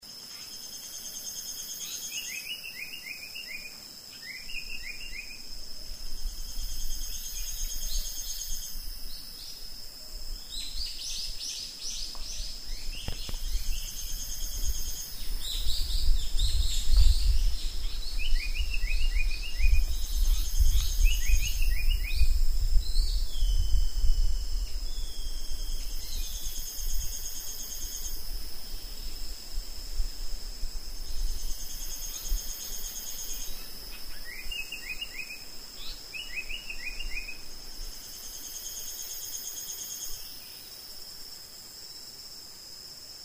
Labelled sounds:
Japanese Paradise Flycatcher (Terpsiphone atrocaudata)
- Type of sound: call, song
- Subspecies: periophthalmica
- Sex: male
- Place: Lanyu Township, Taitung County, Taiwan Province, Taiwan
- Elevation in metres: 60
- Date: 2015-04-11 06:34
- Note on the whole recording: Typical song and call give by a long-tailed black-morph male